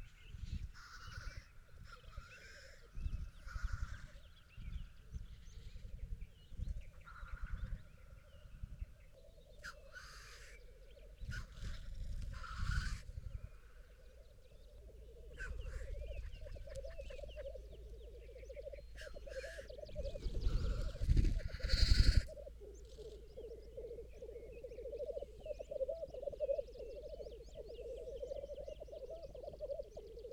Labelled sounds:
Black Grouse (Lyrurus tetrix)